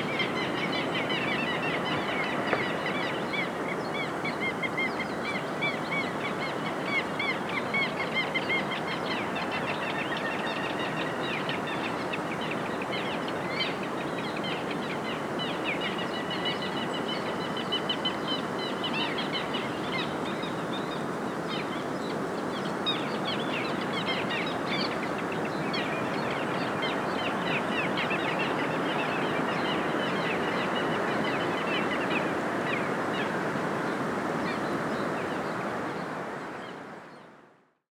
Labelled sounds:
Little Gull (Hydrocoloeus minutus)
- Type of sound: call